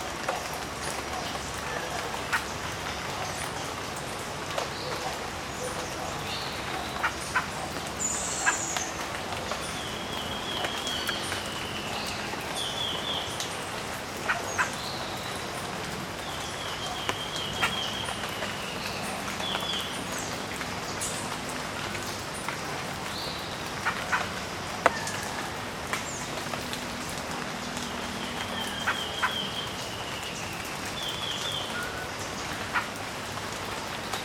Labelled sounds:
Chestnut-headed Oropendola (Psarocolius wagleri)
- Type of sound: call